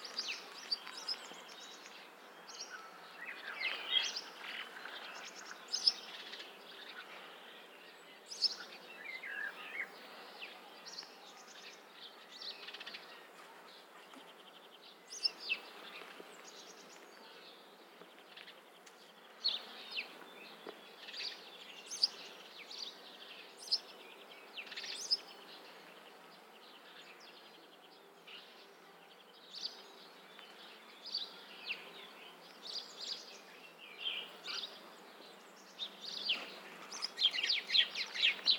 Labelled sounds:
House Sparrow (Passer domesticus)
- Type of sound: song